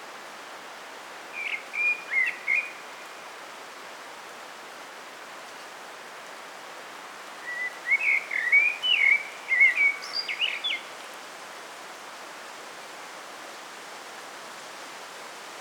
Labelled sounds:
Common Blackbird (Turdus merula)
- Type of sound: song